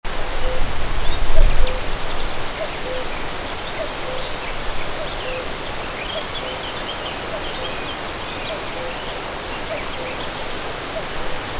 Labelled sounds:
Common Cuckoo (Cuculus canorus)
- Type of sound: call
- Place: Tailly, Côte-d'Or, Bourgogne Franche-Comté, France
- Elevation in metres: 200
- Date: 2017-06-18 09:00